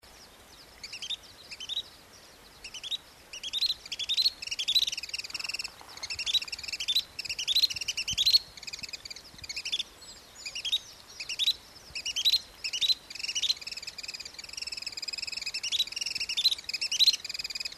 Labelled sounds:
Mouse-colored Thistletail (Asthenes griseomurina)
- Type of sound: call
- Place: Bosque Protector Cooperativa Jima, Gualaquiza, Morona Santiago, Ecuador
- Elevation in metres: 3000
- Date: 2013-04-17 07:30
- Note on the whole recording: Al menos dos individuos vocalizando en matorrales del páramo y efectuando una activa busqueda de alimentos, algo alterados por mi presencia